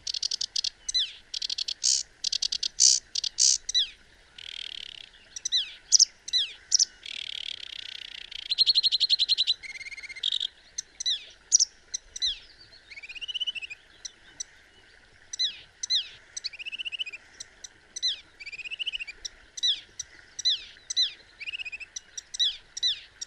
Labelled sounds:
Sedge Warbler (Acrocephalus schoenobaenus)
- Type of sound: song